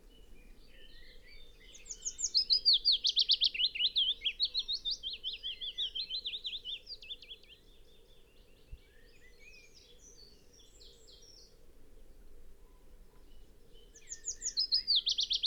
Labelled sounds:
Willow Warbler (Phylloscopus trochilus)
- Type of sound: song
- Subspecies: trochilus
- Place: Ryedale District (near West Lutton), North Yorkshire, England, United Kingdom
- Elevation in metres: 100
- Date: 2022-05-07 05:56